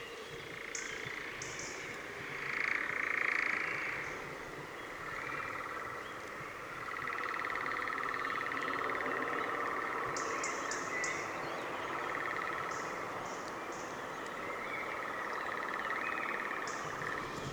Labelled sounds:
European Nightjar (Caprimulgus europaeus)
- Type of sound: song
- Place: Gambaiseuil, Yvelines, Île-de-France, France
- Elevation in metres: 150
- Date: 2020-07-19 07:00